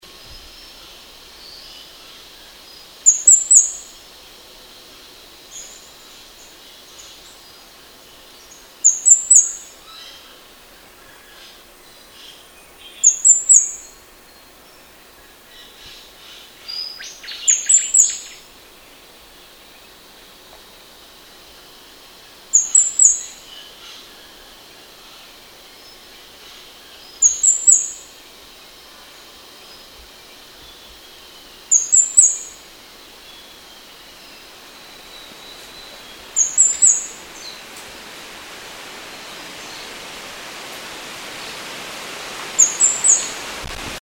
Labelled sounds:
Blue-cheeked Flowerpecker (Dicaeum maugei)
- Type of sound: call
- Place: camplong Timor, Indonesia
- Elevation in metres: 110
- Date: 2015-06-20 08:30